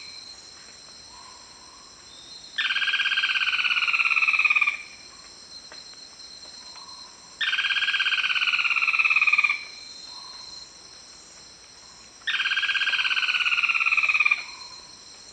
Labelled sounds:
Olive-backed Foliage-gleaner (Automolus infuscatus)
- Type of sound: song